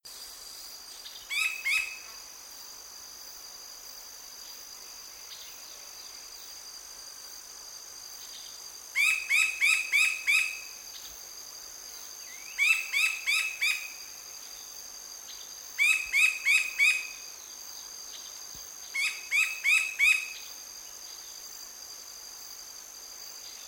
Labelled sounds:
Helmeted Woodpecker (Celeus galeatus)
- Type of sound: song
- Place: Doutor Pedrinho, Doutor Pedrinho, Santa Catarina, Brazil
- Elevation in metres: 500
- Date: 2016-02-09 08:09